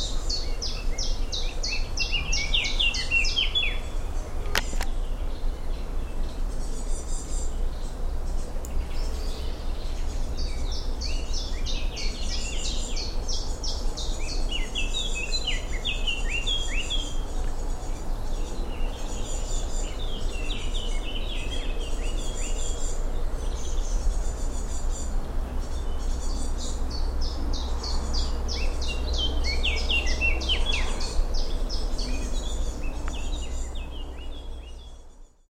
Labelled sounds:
Common Chiffchaff (Phylloscopus collybita)